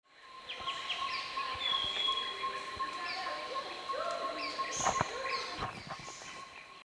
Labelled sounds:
Green Hylia (Hylia prasina)
- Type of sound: song
- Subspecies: prasina
- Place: Kakamega National Park, Kakamega, Kenya
- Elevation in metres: 1600
- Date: 2018-11-11 08:00